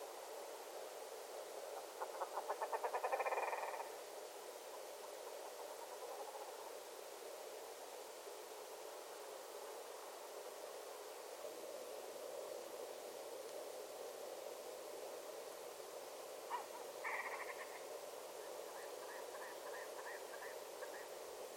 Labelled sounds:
Willow Ptarmigan (Lagopus lagopus)